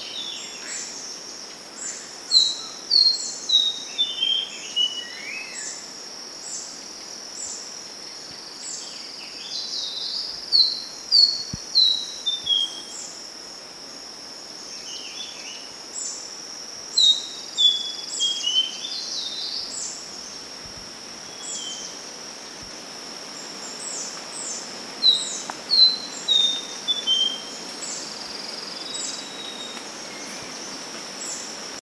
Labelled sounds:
Peleng Fantail (Rhipidura habibiei)